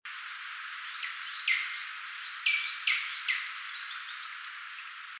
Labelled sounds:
Cinnamon-vented Piha (Lipaugus lanioides)
- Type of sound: song
- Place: Caetes, Espirito Santo, Brazil
- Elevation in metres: 1200
- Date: 2004-09-07 00:00